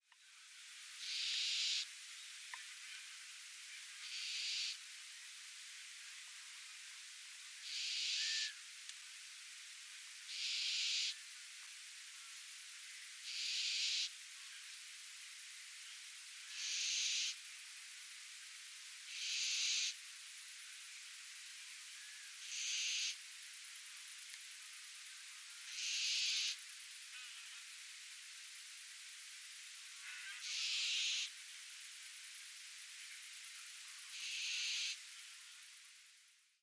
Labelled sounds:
Western Barn Owl (Tyto alba)
- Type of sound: begging call
- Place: Amsterdam, Amsterdam, Noord-Holland, Netherlands
- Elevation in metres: 0
- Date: 2015-08-09 23:00